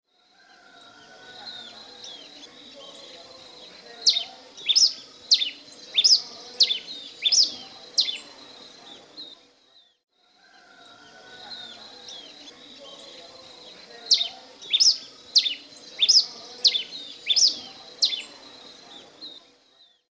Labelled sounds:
Red Pileated Finch (Coryphospingus cucullatus)
- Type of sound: song, song at dawn
- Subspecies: fargoi
- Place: Zamora-Chinchipe: Zumba area, Ecuador
- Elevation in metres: 1250